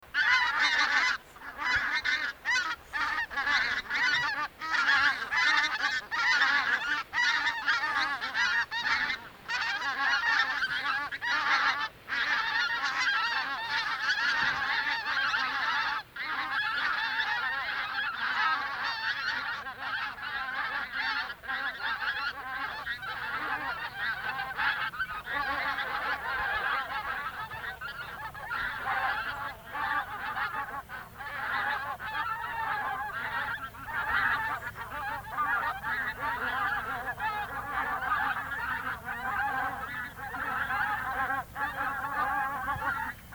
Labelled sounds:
Pink-footed Goose (Anser brachyrhynchus)
- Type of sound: flight call
- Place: Lake Mjosa Staurstranda, Stange County of Hedmark, Norway
- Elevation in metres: 150
- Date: 2012-10-14
- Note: around 150 birds pasing lake Mjosa